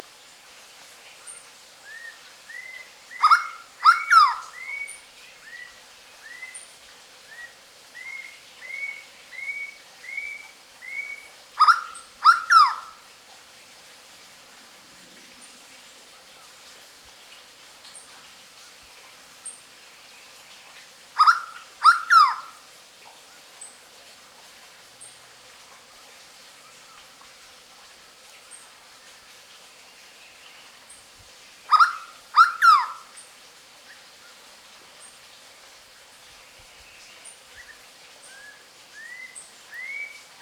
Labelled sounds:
Hooded Berryeater (Carpornis cucullata)
- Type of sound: song
- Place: São Bernardo do Campo, São Bernardo do Campo, São Paulo, Brazil
- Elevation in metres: 800
- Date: 2018-11-06 07:00